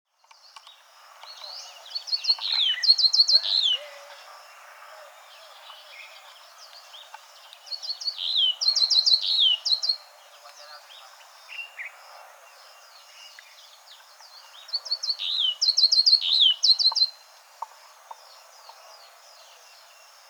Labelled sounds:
Golden-breasted Bunting (Emberiza flaviventris)
- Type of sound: song
- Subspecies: kalaharica
- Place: Maasai Education Centre, Narok County, Kenya
- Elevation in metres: 1900
- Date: 2017-03-25 08:30